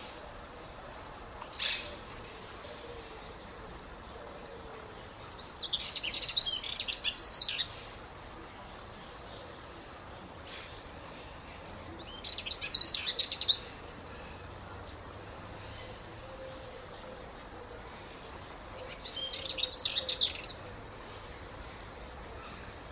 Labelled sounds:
Sardinian Warbler (Curruca melanocephala)
- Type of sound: song